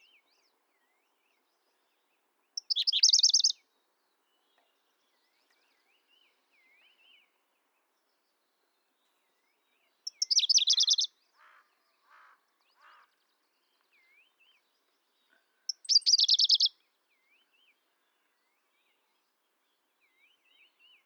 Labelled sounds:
Yellow-streaked Warbler (Phylloscopus armandii)
- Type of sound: song